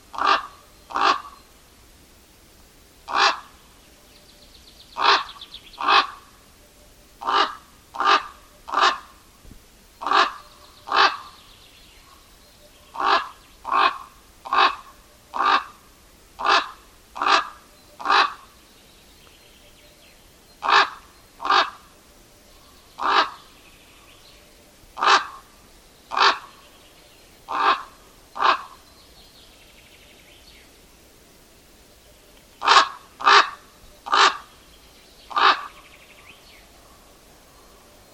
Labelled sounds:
Northern Raven (Corvus corax)
- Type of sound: call